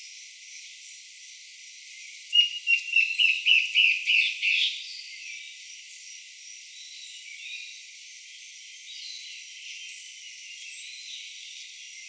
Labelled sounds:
Peruvian Warbling Antbird (Hypocnemis peruviana)
- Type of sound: song